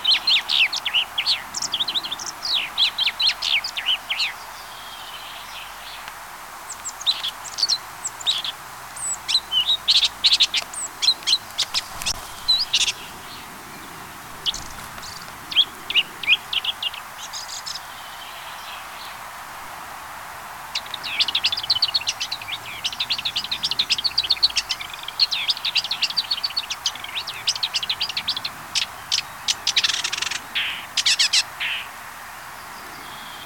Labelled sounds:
Red-backed Shrike (Lanius collurio)